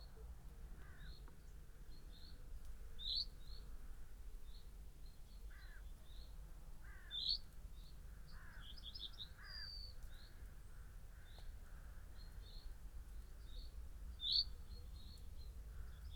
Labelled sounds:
Common Chaffinch (Fringilla coelebs)
- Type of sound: call, song
- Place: Ryedale District (near Helperthorpe), North Yorkshire, England, United Kingdom
- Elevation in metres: 80
- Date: 2018-04-05 05:37